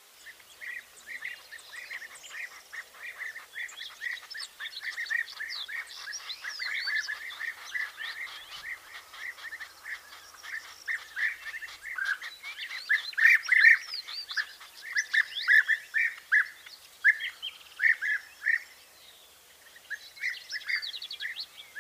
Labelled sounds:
European Bee-eater (Merops apiaster)